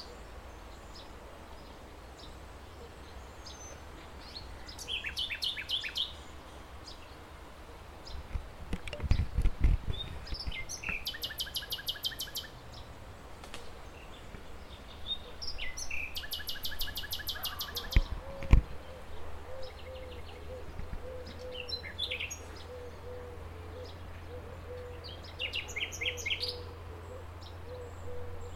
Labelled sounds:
Common Nightingale (Luscinia megarhynchos)